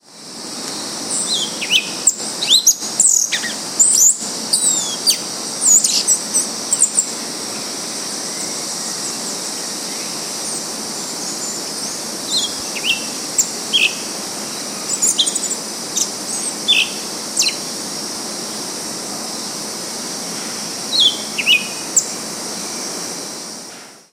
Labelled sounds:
Yellow-legged Thrush (Turdus flavipes)
- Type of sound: song
- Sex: male
- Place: Instituto Butantan, São Paulo city, São Paulo State, Brazil
- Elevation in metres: 750
- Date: 2012-12-08 09:00